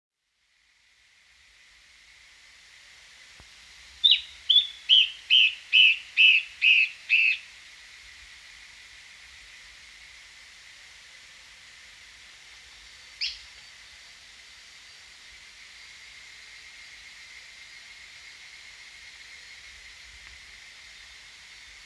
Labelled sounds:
Yellow-browed Antbird (Hypocnemis hypoxantha)
- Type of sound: song
- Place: Sabalillo, Loreto, Peru
- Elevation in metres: 100